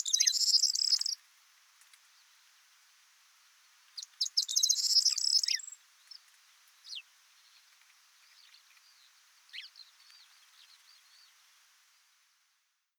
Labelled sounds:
Corn Bunting (Emberiza calandra)
- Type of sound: song